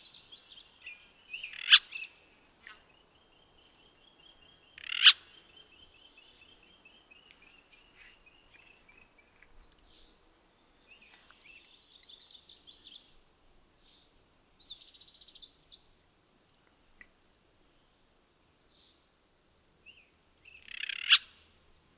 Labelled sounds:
White-throated Flycatcher (Empidonax albigularis)